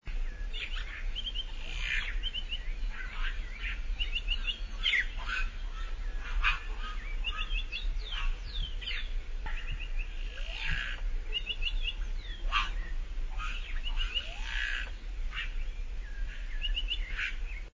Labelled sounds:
Piratic Flycatcher (Legatus leucophaius)
- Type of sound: call
- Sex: female, male
- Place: Reserva Esmeralda, Guaraní, Misiónes, Argentina
- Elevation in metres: 400
- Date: 2004-12-01 08:00
- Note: Calls of a pair of Piratic flycatchers that occupied one nest of a Red-rumped cacique colony. Although the flycatchers were agressive to the caciques, they also attacked Giant Cowbirds visting the colony